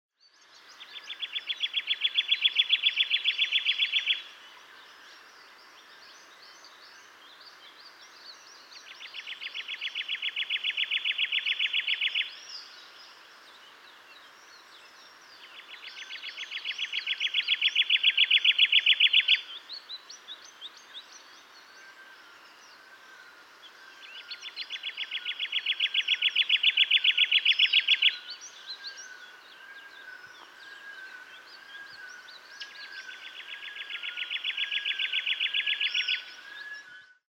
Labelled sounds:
Evergreen Forest Warbler (Bradypterus lopezi)
- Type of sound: song
- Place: Magamba forest reserve, Tanga, Tanzania
- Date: 2019-11-01 18:00
- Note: Asynchronous duet